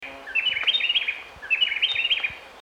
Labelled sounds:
Grey-breasted Wood Wren (Henicorhina leucophrys)
- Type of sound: song, of fast bout type
- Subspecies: hilaris
- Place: El Limo, Loja, Ecuador
- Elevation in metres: 900
- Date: 2006-10-10